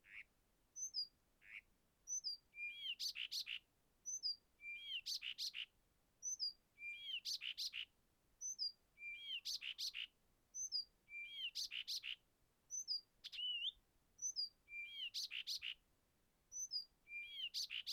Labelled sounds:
Blyth's Reed Warbler (Acrocephalus dumetorum)
- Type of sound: song